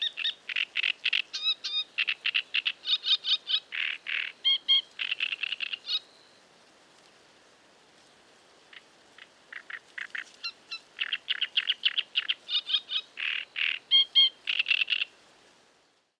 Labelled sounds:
Great Reed Warbler (Acrocephalus arundinaceus)
- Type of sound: song